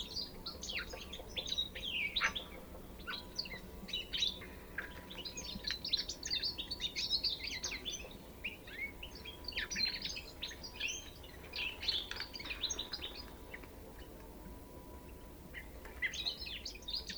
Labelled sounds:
European Goldfinch (Carduelis carduelis)